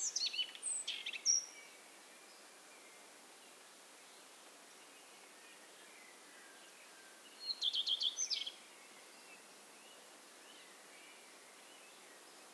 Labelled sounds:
Common Redstart (Phoenicurus phoenicurus)
- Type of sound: song